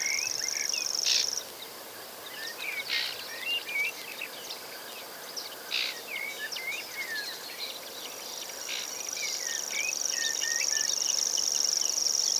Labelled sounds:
Common Grasshopper Warbler (Locustella naevia)
- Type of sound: song